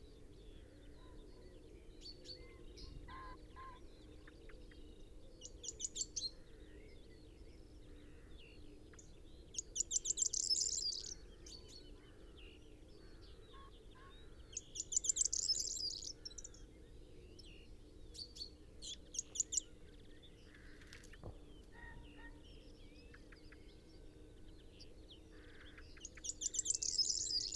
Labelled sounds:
Corn Bunting (Emberiza calandra)
- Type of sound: song